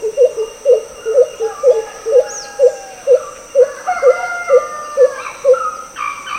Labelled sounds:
Greater Coucal (Centropus sinensis)
- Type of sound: call
- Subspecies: parroti
- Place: Kitulgala, Kegalle, Sabaragamuwa Province, Sri Lanka
- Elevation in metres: 80
- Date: 2016-12-02 07:00